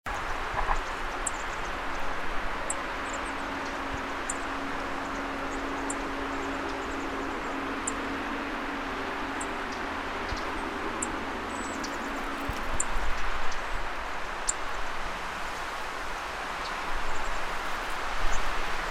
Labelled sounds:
White-crowned Sparrow (Zonotrichia leucophrys)
- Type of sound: call
- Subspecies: pugetensis
- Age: nestling
- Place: Rocky Point Bird Observatory, Metchosin, Vancouver Island, BC, Canada
- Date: 2012-07-23 08:00
- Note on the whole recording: juvenile, recently fledged, giving high "tik" Recorded on a Marantz PMD661 recorder using a Sennheiser ME66 microphone